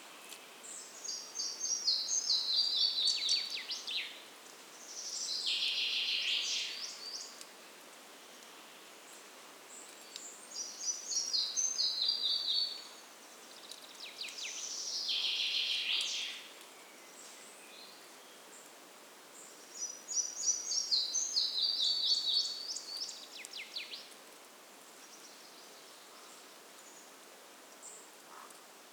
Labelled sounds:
Red-breasted Flycatcher (Ficedula parva)
- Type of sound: song